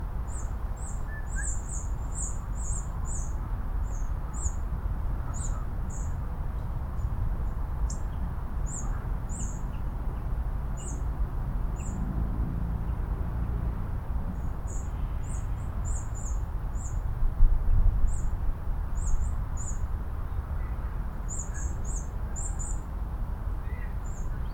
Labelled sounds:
Hawfinch (Coccothraustes coccothraustes)
- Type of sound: call
- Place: Biotopo Foci dell'Avisio (near Località Produttiva I), Provincia autonoma di Trento, Trentino-Alto Adige, Italy
- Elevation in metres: 200
- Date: 2021-10-09 12:45